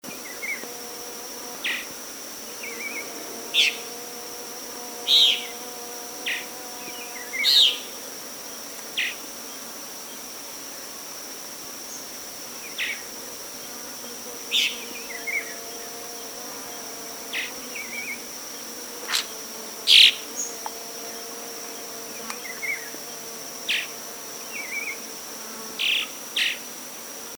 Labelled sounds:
Grey-breasted Martin (Progne chalybea)
- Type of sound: song
- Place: IBAMA reserve between Teresina and Altos, PI, Brazil
- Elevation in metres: 220
- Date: 1998-03-07 08:13
- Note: 2 birds, perched